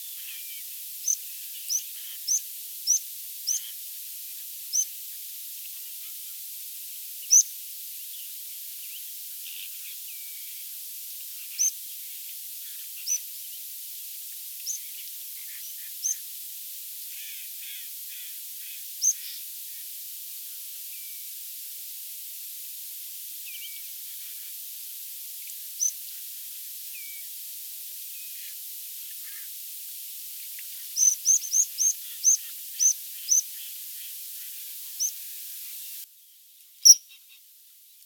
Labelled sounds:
Water Pipit (Anthus spinoletta)
- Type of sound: call
- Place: Diaccia Botrona marsh, Castiglione della Pescaia, Italy
- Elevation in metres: 0
- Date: 2013-11-02 07:00